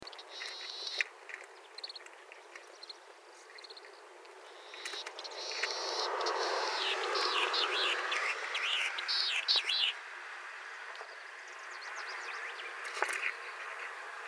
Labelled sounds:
Latham's Snipe (Gallinago hardwickii)
- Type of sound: flight call, song
- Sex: male
- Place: Lake Furen (site 2) Hokkaido, Japan
- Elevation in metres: 2
- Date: 2013-06-22 18:48
- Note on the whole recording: Sitting on a telephone pole and using this as its base for occasional aerial flights. Some noise was removed from this cut, so short sections have been removed. Same bird as on XC155639